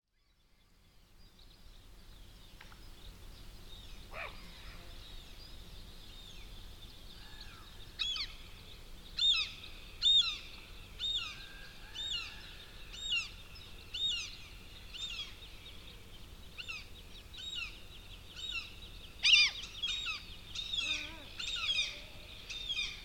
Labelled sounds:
Great Black-backed Gull (Larus marinus)
- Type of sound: flight call
- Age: adult
- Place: Hällögern; Västerbotten, Sweden
- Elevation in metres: 0
- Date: 2023-07-15 03:00